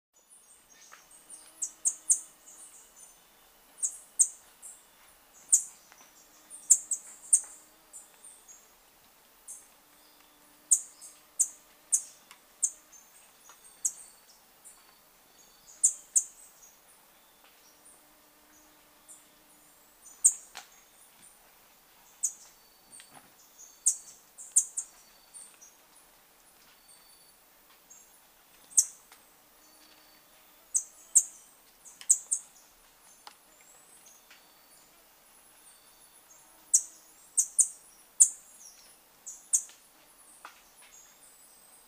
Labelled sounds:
Flame-faced Tanager (Tangara parzudakii)
- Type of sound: calls
- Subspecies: lunigera
- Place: Esmeraldas: San Vicente Alto, Cordillera de Lachas, Cotacachi-Cayapas Ecological Reserve, Ecuador
- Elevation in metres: 1750
- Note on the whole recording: Moore et al. 2013: Bird Sounds of Ecuador DVD Pair. Same birds as next cut